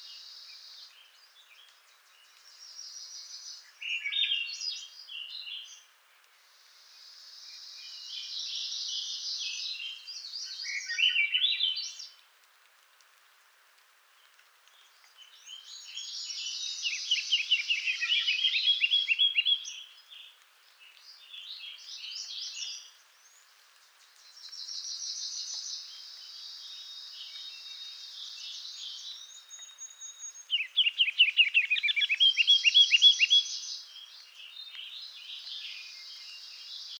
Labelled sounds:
Ruby-crowned Kinglet (Corthylio calendula)
- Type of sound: song